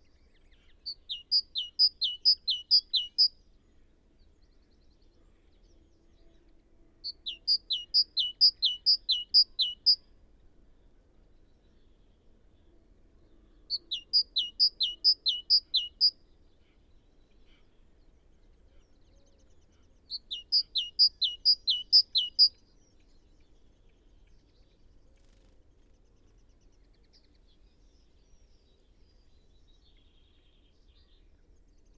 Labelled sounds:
Great Tit (Parus major)
- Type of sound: song